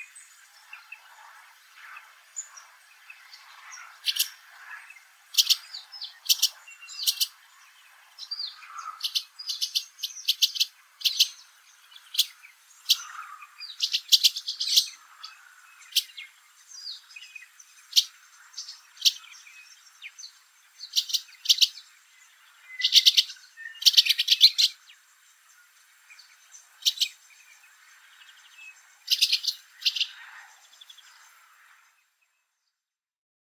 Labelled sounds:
Tree Martin (Petrochelidon nigricans)
- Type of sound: flight call
- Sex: female, male
- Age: adult
- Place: Manning Flora & Fauna Reserve (near McLaren Flat), City of Onkaparinga, South Australia, Australia
- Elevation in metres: 120
- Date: 2021-10-11 08:00
- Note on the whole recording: High-pass filter 250hz, Normalize at -6db. Small flock about 25 birds flying near to their tree holes. Calling in flight and whizzing through the trees and entering the holes